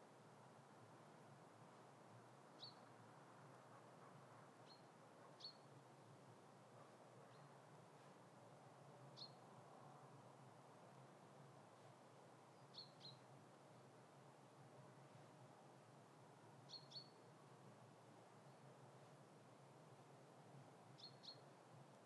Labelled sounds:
Great Tit (Parus major)
- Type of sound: call